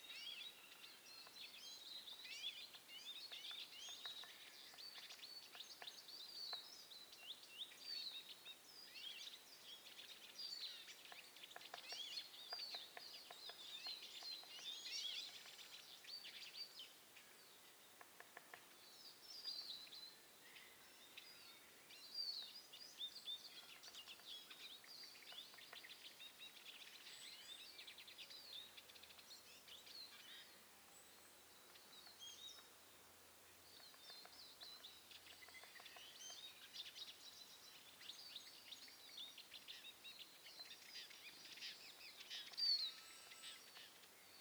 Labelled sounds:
Eurasian Siskin (Spinus spinus)